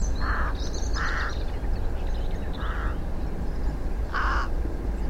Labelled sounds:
Rook (Corvus frugilegus)
- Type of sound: flight call
- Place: Petit-Mars, Loire-Atlantique, Pays de la Loire, France
- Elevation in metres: 10
- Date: 2016-01-09 09:00